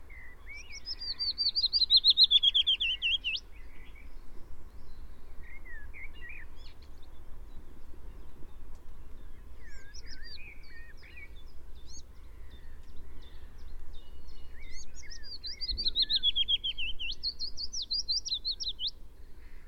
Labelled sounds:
Willow Warbler (Phylloscopus trochilus)
- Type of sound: song
- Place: Bernissart, Hainaut, Wallonie, Belgium
- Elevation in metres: 20
- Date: 2020-05-25 20:40